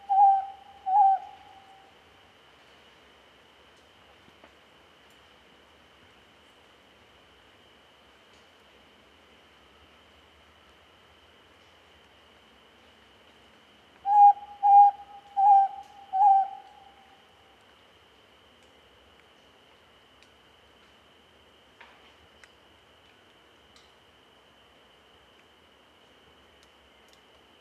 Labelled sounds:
Alta Floresta Antpitta (Hylopezus whittakeri)
- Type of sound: song